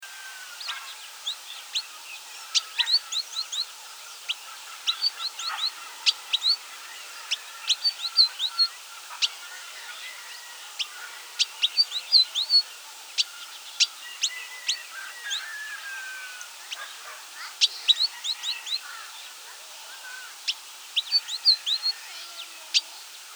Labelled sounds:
Red-billed Firefinch (Lagonosticta senegala)
- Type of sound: song
- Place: Bloemfontein, Motheo, Free State, South Africa
- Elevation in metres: 1500
- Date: 2017-07-15 08:00
- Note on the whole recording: A male bird singing only about 3m away from the microphone, but very softly nontheless. Recording levels boosted. Lots of noise in the background from the general dawn chorus, chickens, dogs barking etc